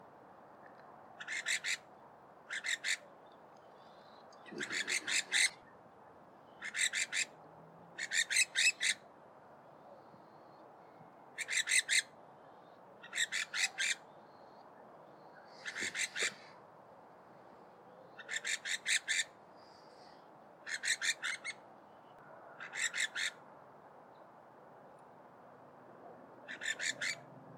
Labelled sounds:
Cardinal Woodpecker (Dendropicos fuscescens)
- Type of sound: song
- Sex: male
- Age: juvenile
- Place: Enoch Mgijima Local Municipality (near Queenstown), Stormberg District, Eastern Cape, South Africa
- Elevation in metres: 1200
- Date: 2021-04-06 04:30
- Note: Young male woodpecker seen calling from an clump of Acacia trees in a game reserve in the late afternoon in autumn